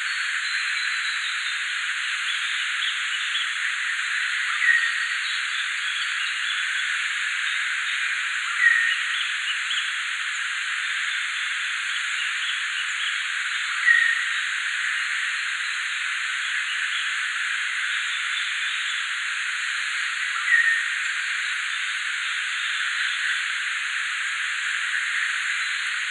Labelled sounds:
Green-headed Oriole (Oriolus chlorocephalus)
- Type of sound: call